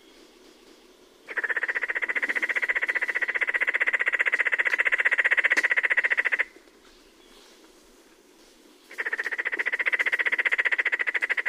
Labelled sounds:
Red-fronted Coua (Coua reynaudii)
- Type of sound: call